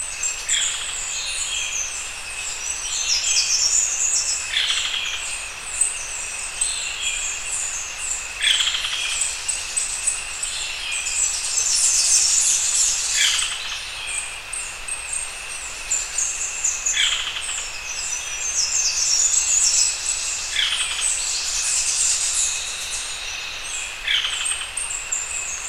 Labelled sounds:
Masked Trogon (Trogon personatus)
- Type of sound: call
- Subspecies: personatus
- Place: El Morro road, Merida, Venezuela
- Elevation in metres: 2000
- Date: 2000-07-29 10:00
- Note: ID certainty 100%. (Archiv. tape 114 side A track 4 seq. A)